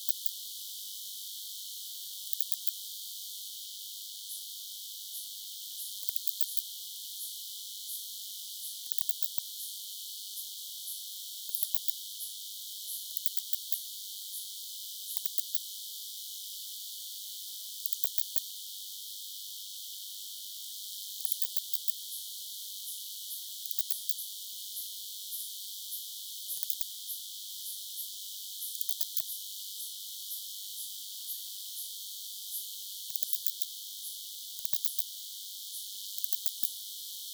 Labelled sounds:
Dodecanese Bright Bush-cricket (Poecilimon deplanatus)
- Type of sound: calling song